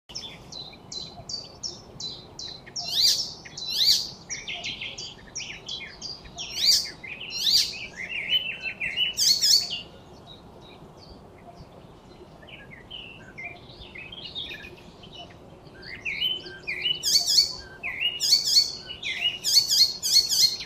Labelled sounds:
Icterine Warbler (Hippolais icterina)
- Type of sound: song
- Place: Brandenburg (near Heidesee), Brandenburg, Germany
- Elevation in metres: 40
- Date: 2017-05-23 06:50